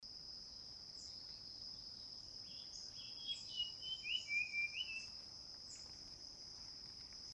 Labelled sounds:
Pale Blue Flycatcher (Cyornis unicolor)
- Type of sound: call, song
- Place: Tashiding, West Sikkim, India
- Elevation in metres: 1400
- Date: 2017-05-29 06:01